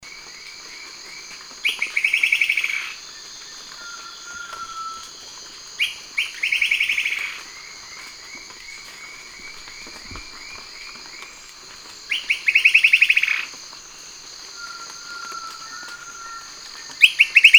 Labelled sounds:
Brown-rumped Foliage-gleaner (Automolus melanopezus)
- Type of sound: song
- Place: Yasuní Research Station, Parque Nacional Yasuní, Orellana, Ecuador
- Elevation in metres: 280
- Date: 2011-01-12 9:00